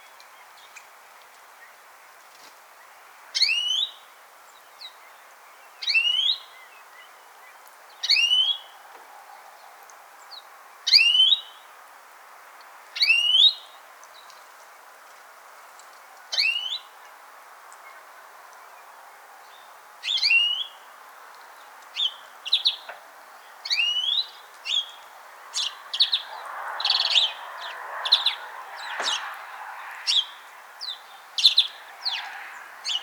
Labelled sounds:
European Greenfinch (Chloris chloris)
- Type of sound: call